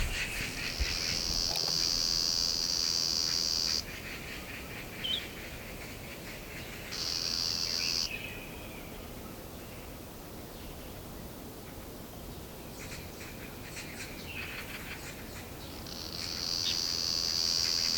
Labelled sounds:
Chinese Bush Warbler (Locustella tacsanowskia)
- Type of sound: song
- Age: adult
- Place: 大宁水库及其东部永定河废弃河道, Beijing, China
- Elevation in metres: 45
- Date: 2022-05-29 05:38